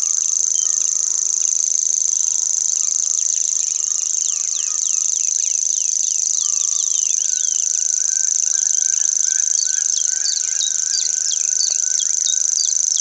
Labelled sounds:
Common Grasshopper Warbler (Locustella naevia)